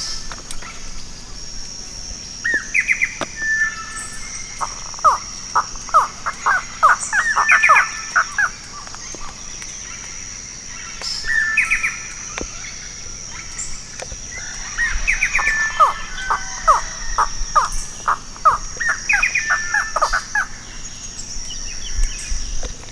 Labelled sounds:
Manu Antbird (Cercomacra manu)